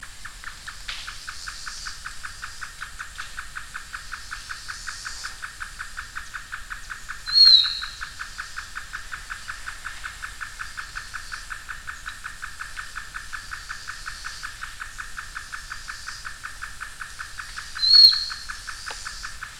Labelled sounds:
Blackish Tapaculo (Scytalopus latrans)
- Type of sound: song
- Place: San Isidro lodge, Napo, Ecuador
- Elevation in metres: 1800
- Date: 2006-02-21 17:30
- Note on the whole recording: ID certainty 50%. (Archiv. tape 194 side B track 2 seq. B)